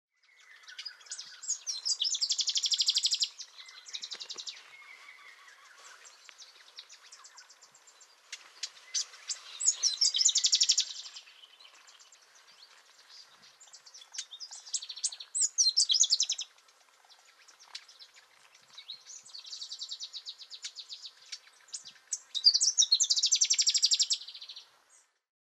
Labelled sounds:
Variable Sunbird (Cinnyris venustus)
- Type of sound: song
- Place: Harenna Forest, Ethiopia
- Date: 2015-12-10 11:00